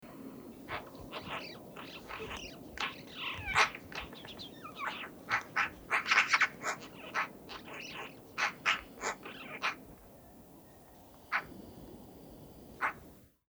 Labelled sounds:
Eurasian Magpie (Pica pica)
- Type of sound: call, song
- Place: Høsbjør, Ringsaker, County of Hedmark, Norway
- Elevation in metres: 150
- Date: 2019-01-12 13:11